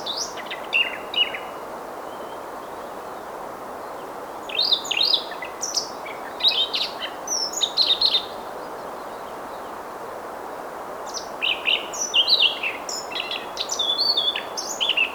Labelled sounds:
Siberian Rubythroat (Calliope calliope)
- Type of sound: song